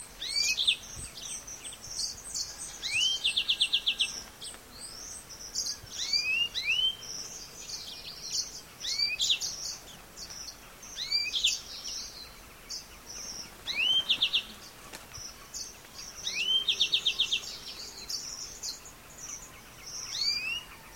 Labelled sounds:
Yellow-fronted Canary (Crithagra mozambica)
- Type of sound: call, song
- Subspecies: caniceps
- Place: Parc National de la Comoé, near Kafolo., Ivory Coast
- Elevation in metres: 220
- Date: 2016-05-01 06:30